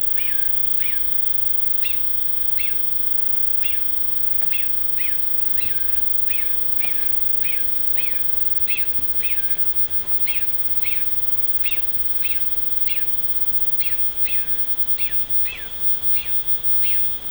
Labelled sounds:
Black-crowned Tanager (Phaenicophilus palmarum)
- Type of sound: call
- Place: Cachote, Barahona, Dominican Republic
- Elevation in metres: 1200
- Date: 2013-10-31 08:32
- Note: Species is also known as black-crowned palm tanager. Photos. Seen well. File modifications: cropped at both ends and amplified by a factor of two. Equipment: Olympus LS-10 & Sennheiser MKE-400 short shotgun microphone